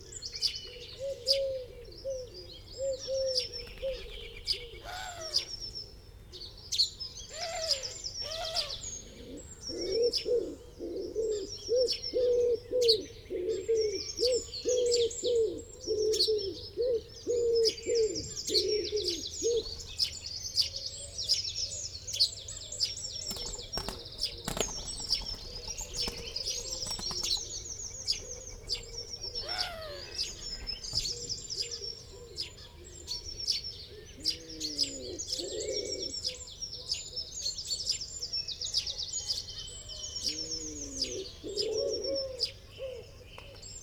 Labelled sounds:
Eurasian Tree Sparrow (Passer montanus)
- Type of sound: call